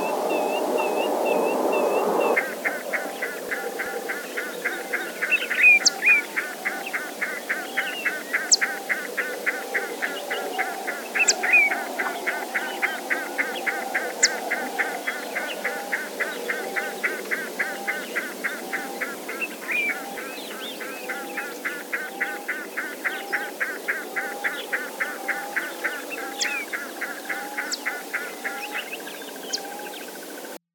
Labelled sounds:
Red-chested Flufftail (Sarothrura rufa)
- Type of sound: call